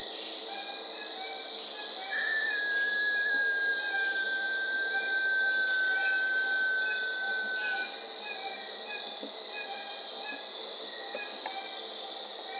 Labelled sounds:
White-winged Potoo (Nyctibius leucopterus)
- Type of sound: song
- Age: adult
- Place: RPPN Estação Veracel, Santa Cruz Cabrália, State of Bahia, Brazil
- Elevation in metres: 90
- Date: 2023-09-18 17:56